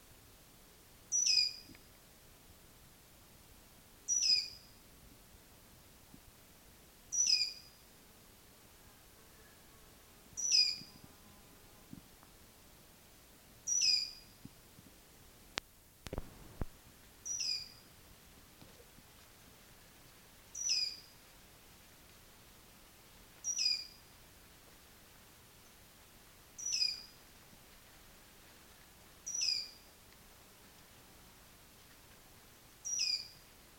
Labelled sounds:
Cundinamarca Antpitta (Grallaria kaestneri)
- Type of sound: call